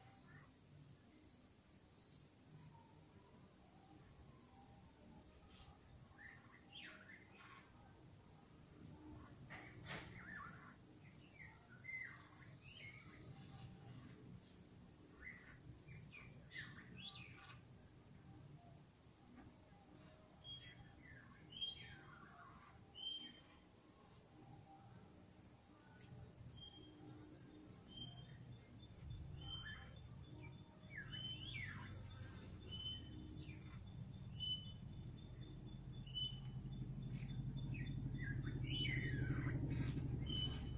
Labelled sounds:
Satin Bowerbird (Ptilonorhynchus violaceus)
- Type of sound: song